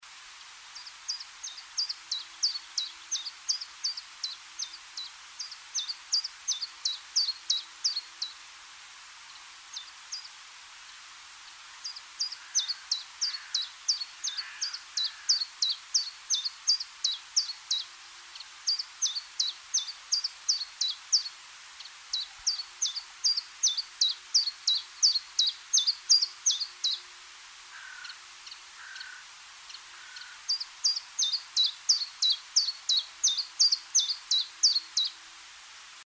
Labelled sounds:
Common Chiffchaff (Phylloscopus collybita)
- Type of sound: song
- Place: Garmisch-Partenkirchen (near Murnau), Oberbayern, Bayern, Germany
- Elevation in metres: 600
- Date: 2017-05-23 08:00